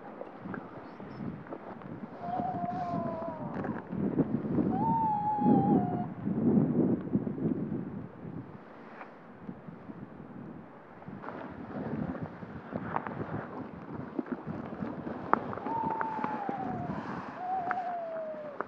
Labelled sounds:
Zino's Petrel (Pterodroma madeira)